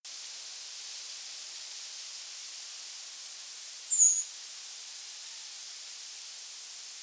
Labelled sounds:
Redwing (Turdus iliacus)
- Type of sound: aberrant, flight call, nocturnal flight call
- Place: Arnhem, Arnhem, Gelderland, Netherlands
- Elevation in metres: 10
- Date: 2019-10-21 02:17
- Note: The sonogram of this call is aberrant. It probably isn't audible